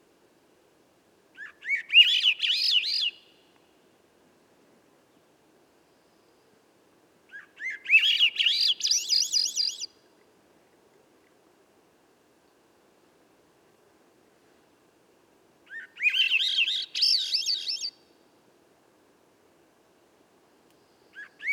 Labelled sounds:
Swainson's Thrush (Catharus ustulatus)
- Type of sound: song